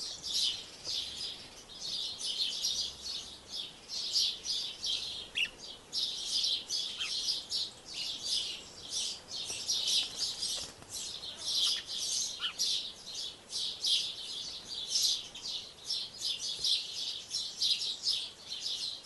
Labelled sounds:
House Sparrow (Passer domesticus)